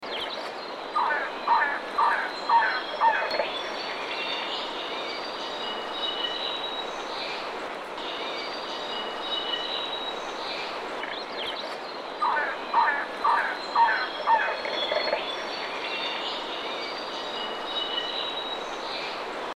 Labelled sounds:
Elegant Trogon (Trogon elegans)
- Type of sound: song
- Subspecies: ambiguus
- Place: NE slope Volcan de Fuego, Jalisco, Mexico
- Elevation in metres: 1900
- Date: 2015-04-05 10:55